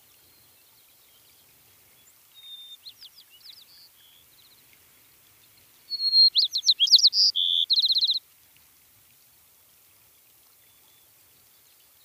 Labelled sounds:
White-crowned Sparrow (Zonotrichia leucophrys)
- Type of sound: song